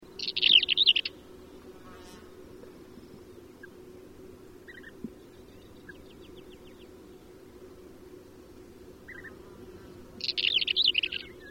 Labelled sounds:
Western Black-eared Wheatear (Oenanthe hispanica)
- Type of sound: song
- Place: Bellaguarda, Les Garrigues, Catalunya, Spain
- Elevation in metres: 650
- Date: 2014-04-17 09:20
- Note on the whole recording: Male perched on a bush